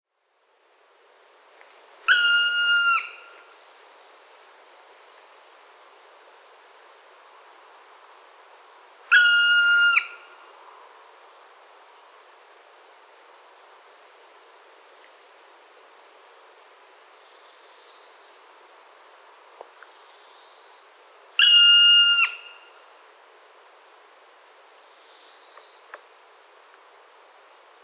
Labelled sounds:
Black Woodpecker (Dryocopus martius)
- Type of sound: call
- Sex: male
- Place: Naturpark Stromberg-Heuchelberg, Baden-Württemberg, Germany
- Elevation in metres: 360
- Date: 2014-08-19
- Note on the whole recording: Occasionally calling while working a log on ground. Mixed forest, windy, noon